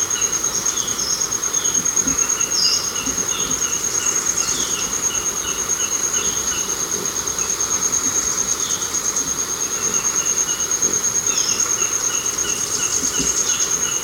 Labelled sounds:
Choco Tapaculo (Scytalopus chocoensis)
- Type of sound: song